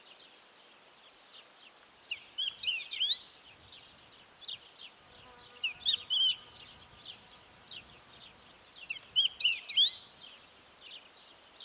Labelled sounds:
Thekla's Lark (Galerida theklae)
- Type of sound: call